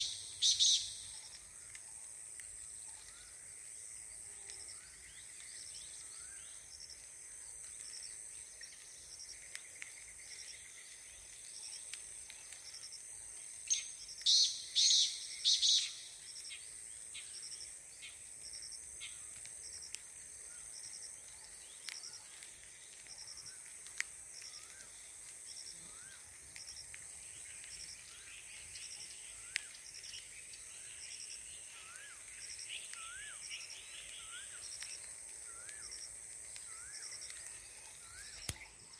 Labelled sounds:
Black Francolin (Francolinus francolinus)
- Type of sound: aberrant, call
- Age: adult
- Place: Gelephu, Bhutan
- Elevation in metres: 221
- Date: 2020-04-28 08:00